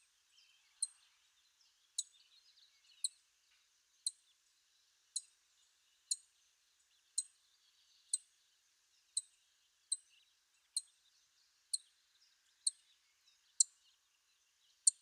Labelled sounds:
Striped Sparrow (Oriturus superciliosus)
- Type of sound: alarm call